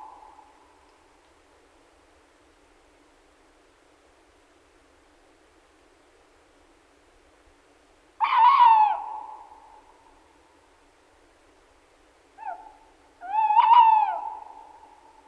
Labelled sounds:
Tawny Owl (Strix aluco)
- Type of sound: song